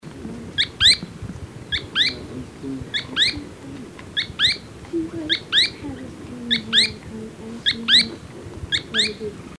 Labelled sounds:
Azara's Spinetail (Synallaxis azarae)
- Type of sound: song
- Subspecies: media
- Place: Pichincha: Yanacocha, Volcán Pichincha, Ecuador
- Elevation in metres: 3500
- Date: 1991-03-29